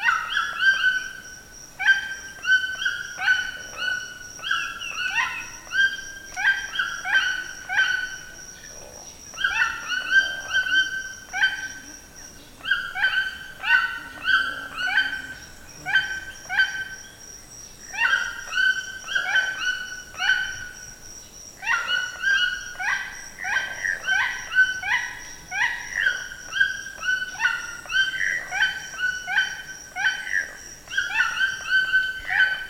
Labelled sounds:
White-throated Toucan (Ramphastos tucanus)
- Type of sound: song